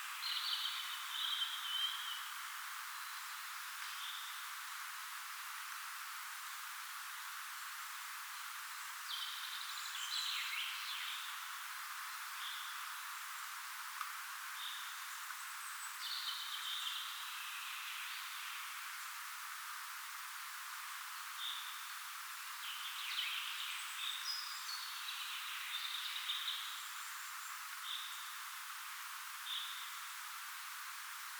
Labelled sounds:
Common Chaffinch (Fringilla coelebs)